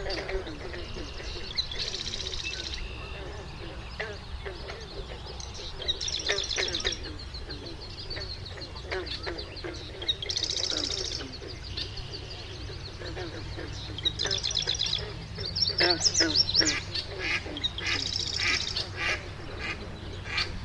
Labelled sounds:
Marsh Wren (Cistothorus palustris)
- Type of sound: song